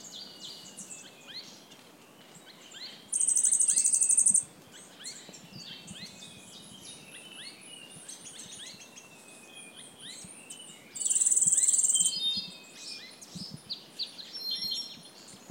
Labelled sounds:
Andean Solitaire (Myadestes ralloides)
- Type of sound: song